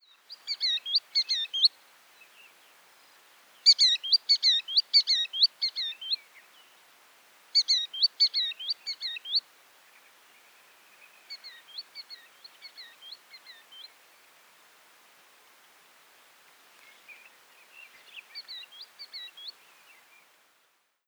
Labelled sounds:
Green Sandpiper (Tringa ochropus)
- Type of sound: song
- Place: Kolgu, Kuusalu Parish, Harju maakond, Estonia
- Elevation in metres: 90
- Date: 2021-04-29 09:00